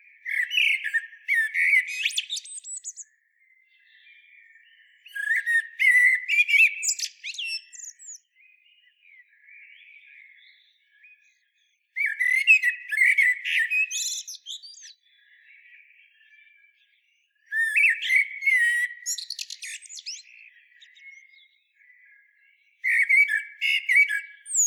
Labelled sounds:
Common Blackbird (Turdus merula)
- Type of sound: song